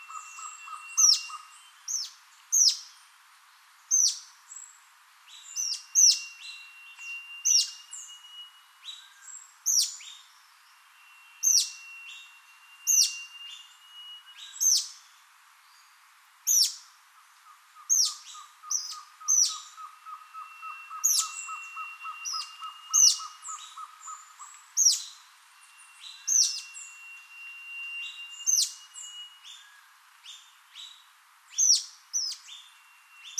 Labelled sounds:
Grey-bellied Spinetail (Synallaxis cinerascens)
- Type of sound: call
- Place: Itatiaia National Park - Agulhas Negras road, Brazil
- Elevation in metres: 1700
- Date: 2015-12-17 10:15